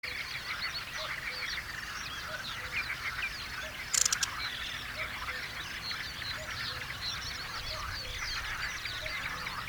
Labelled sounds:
Sedge Warbler (Acrocephalus schoenobaenus)
- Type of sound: call
- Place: Khvadukasy, Krasnochetayskiy rayon, Chuvashia, Russian Federation
- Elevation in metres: 70
- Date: 2017-05-27 06:00